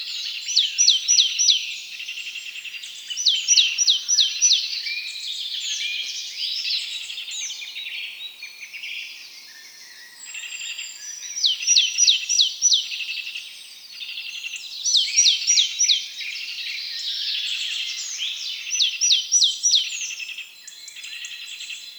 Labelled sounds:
Marsh Tit (Poecile palustris)
- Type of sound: song